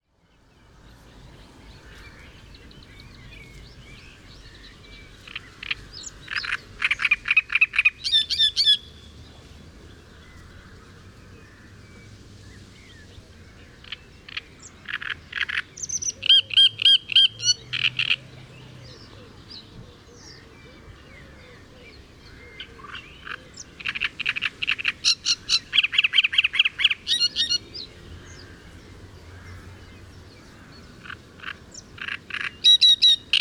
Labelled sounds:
Great Reed Warbler (Acrocephalus arundinaceus)
- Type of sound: song
- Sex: male
- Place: Sundet, Faaborg-Midtfyn Municipality, Region of Southern Denmark, Denmark
- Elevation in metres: 0
- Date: 2021-05-23 21:00